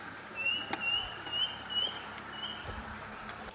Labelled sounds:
Striped Cuckoo (Tapera naevia)
- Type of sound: call
- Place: Condomínio Mansões do Araguaia - Nova Crixás, Goiás, Brazil
- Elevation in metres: 240
- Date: 2023-10-14 10:29